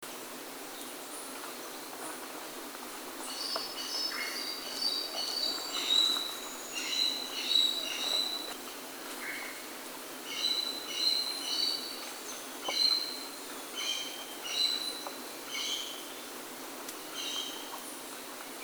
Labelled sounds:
Chestnut-eared Aracari (Pteroglossus castanotis)
- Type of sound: call
- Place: Purus River, Boca do Acre, State of Amazonas, Brazil
- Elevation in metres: 150
- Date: 2016-05-24 06:30
- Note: FCF01745 - Fonoteca Casa da Floresta